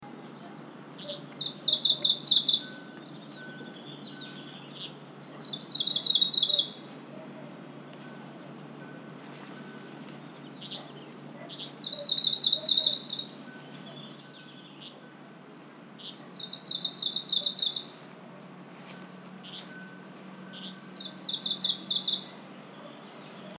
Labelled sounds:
Japanese Leaf Warbler (Phylloscopus xanthodryas)
- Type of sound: song
- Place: Mt Fuji, near Fifth Station, Yamanashi Prefecture, Japan
- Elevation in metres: 2300
- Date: 2013-06-27 08:40